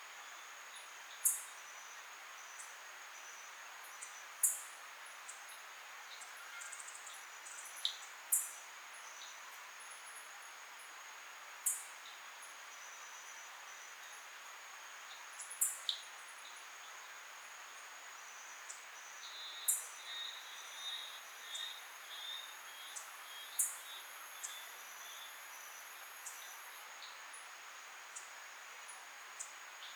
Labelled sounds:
Orange-billed Sparrow (Arremon aurantiirostris)